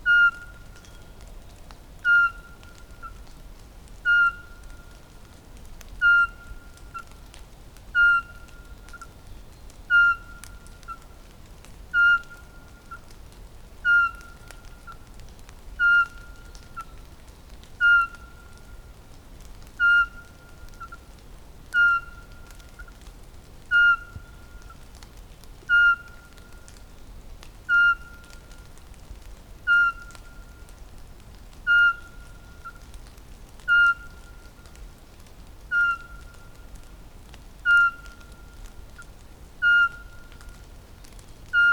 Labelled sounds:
Eurasian Pygmy Owl (Glaucidium passerinum)
- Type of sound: song